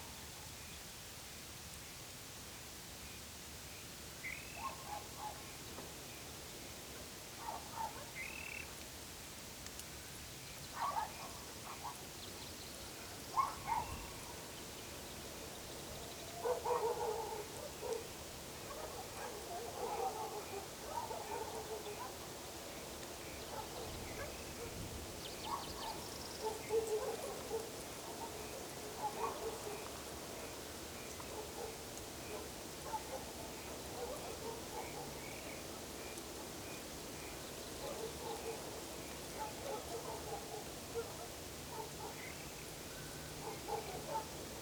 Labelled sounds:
Brown-cheeked Rail (Rallus indicus)